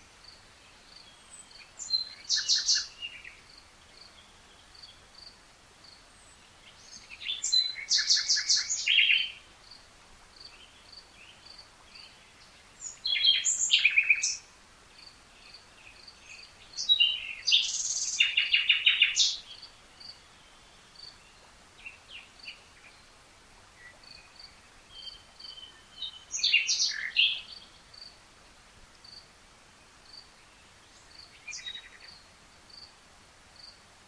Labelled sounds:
Common Nightingale (Luscinia megarhynchos)
- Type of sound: song